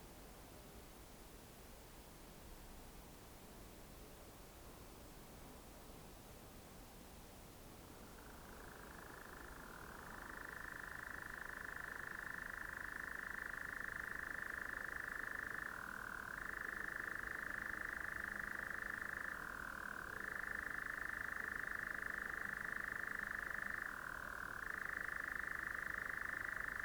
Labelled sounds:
European Nightjar (Caprimulgus europaeus)